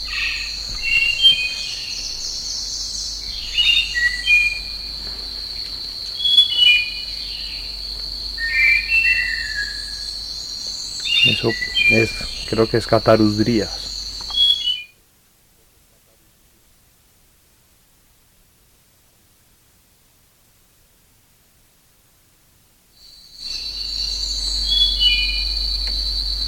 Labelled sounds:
Speckled Nightingale-Thrush (Catharus maculatus)